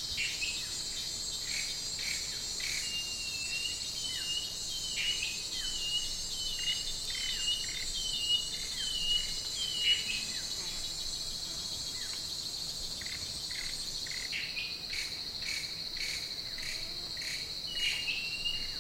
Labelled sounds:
Cinereous Mourner (Laniocera hypopyrra)